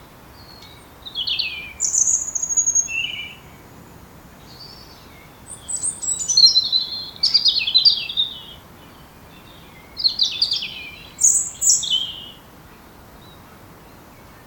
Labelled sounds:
European Robin (Erithacus rubecula)
- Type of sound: song